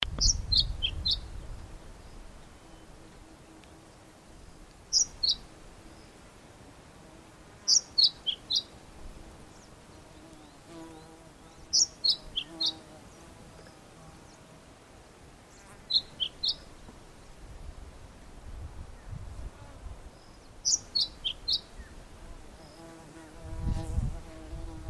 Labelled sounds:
Short-winged Cisticola (Cisticola brachypterus)
- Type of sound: song
- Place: Ol Pajeta Conservancy, Laikipia, Kenya
- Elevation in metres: 1800
- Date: 2015-05-02 08:30